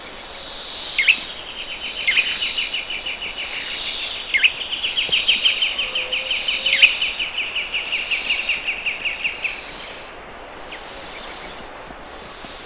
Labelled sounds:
Caribbean Hornero (Furnarius longirostris)
- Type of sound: song
- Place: El Cerrito area, Falcon 0 -, Venezuela
- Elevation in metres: 50
- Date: 1996-06-23 09:00